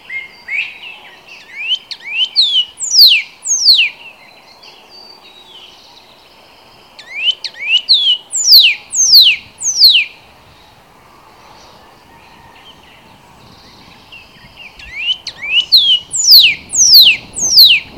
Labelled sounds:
Vermilion Cardinal (Cardinalis phoeniceus)
- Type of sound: song